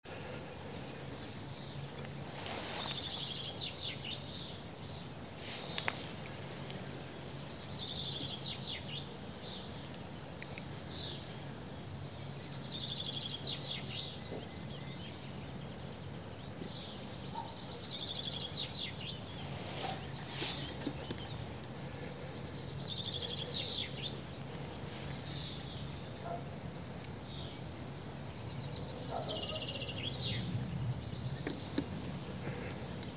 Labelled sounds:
Common Chaffinch (Fringilla coelebs)
- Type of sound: song
- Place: Cuenca Alta del Manzanares (near Miraflores de la Sierra), Madrid, Community of Madrid, Spain
- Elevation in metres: 1000
- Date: 2020-05-20 8:24